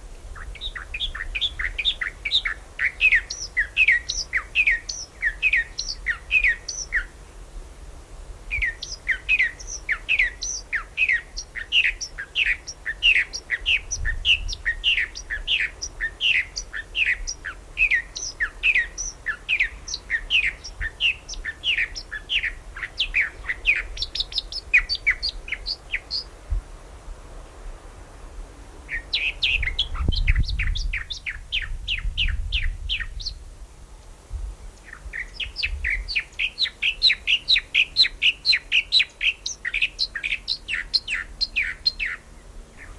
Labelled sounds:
Bahama Mockingbird (Mimus gundlachii)
- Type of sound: song